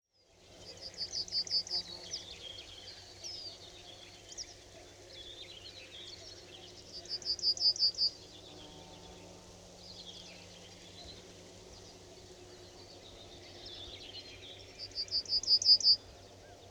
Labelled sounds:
Yellowhammer (Emberiza citrinella)
- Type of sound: song
- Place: Svalovychi, Lyubeshivs'kyi district, Volyn Oblast, Ukraine
- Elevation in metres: 140
- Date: 2023-05-15 08:45